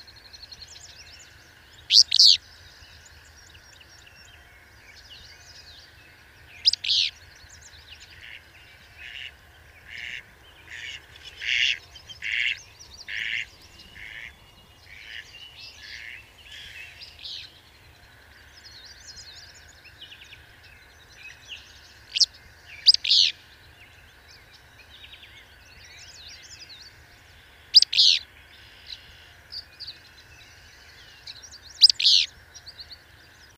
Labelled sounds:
Willow Flycatcher (Empidonax traillii)
- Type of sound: song